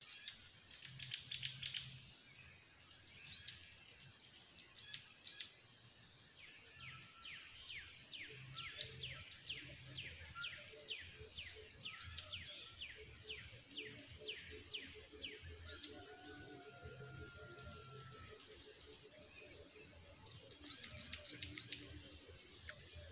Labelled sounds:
Grey-backed Camaroptera (Camaroptera brevicaudata)
- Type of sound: call
- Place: Mandegee farm, oloitoktok, Kenya
- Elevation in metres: 1500
- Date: 2020-12-20 8:02
- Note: two call types from two different birds calling from different direction